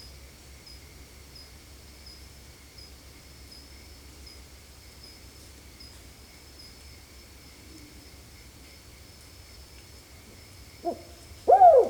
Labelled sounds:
Black-banded Owl (Strix huhula)